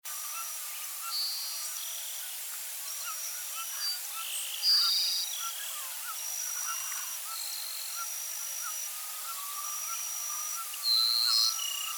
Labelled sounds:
Grassland Sparrow (Ammodramus humeralis)
- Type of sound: song
- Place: Tambopata, Madre de Dios, Peru
- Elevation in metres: 260
- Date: 2005-11-21 17:30